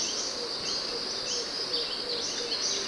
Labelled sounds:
Eastern Bronze-naped Pigeon (Columba delegorguei)
- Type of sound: song
- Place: Vikongwa camp and general area, Ndundulu, Udzungwa Mts, Tanzania
- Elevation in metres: 1385
- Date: 2018-11-02 08:27